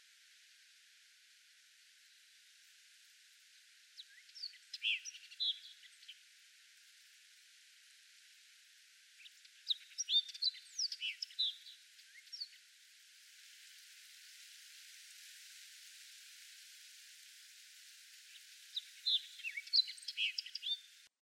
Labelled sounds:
Hooded Oriole (Icterus cucullatus)
- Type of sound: song